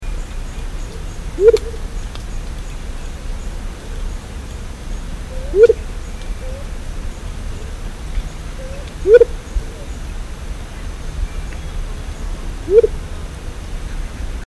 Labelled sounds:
Amazonian Motmot (Momotus momota)
- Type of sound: song
- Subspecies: nattereri
- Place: Provincia de Andrés Ibáñez, Departamento de Santa Cruz, Bolivia
- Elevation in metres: 500
- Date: 2017-06-30 12:00